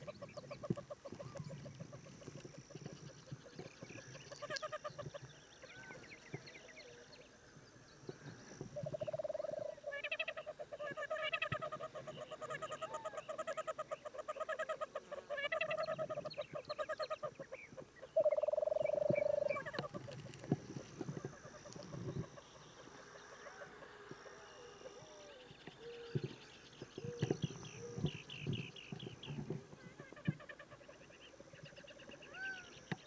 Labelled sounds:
Lesser Nighthawk (Chordeiles acutipennis)